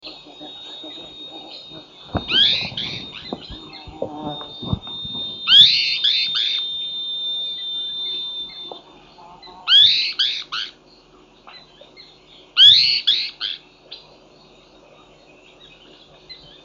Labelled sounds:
Lesser Kiskadee (Philohydor lictor)
- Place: Parque Nacional da Amazonia, Itaituba, State of Pará, Brazil
- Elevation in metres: 100
- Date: 2001-08-09 09:00